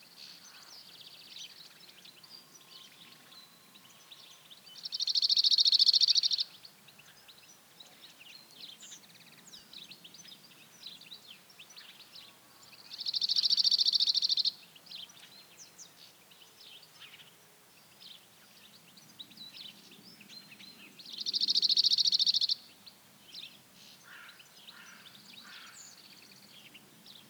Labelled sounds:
Cirl Bunting (Emberiza cirlus)
- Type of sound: song